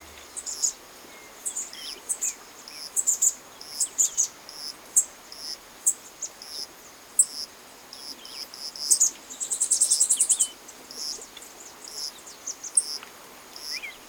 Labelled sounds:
Grassland Yellow Finch (Sicalis luteola)
- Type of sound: call, song
- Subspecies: luteiventris
- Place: Estrada boiadeira, Tuneiras do Oeste., Brazil
- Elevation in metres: 500
- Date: 2013-12-21 16:00